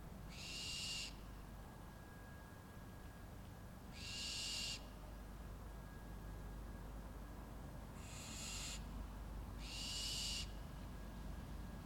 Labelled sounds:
Western Barn Owl (Tyto alba)
- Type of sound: begging call